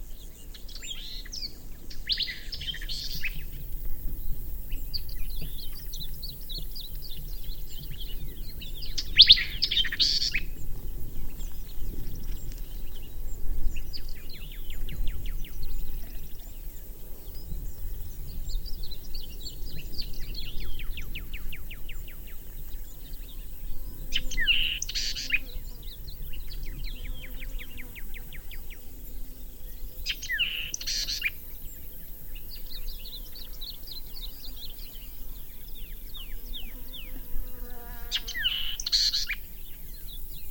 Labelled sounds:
White-eyed Vireo (Vireo griseus)
- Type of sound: song